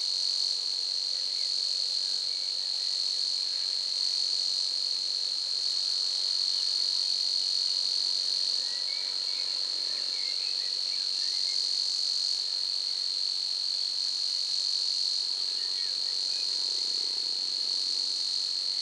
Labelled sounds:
Savi's Warbler (Locustella luscinioides)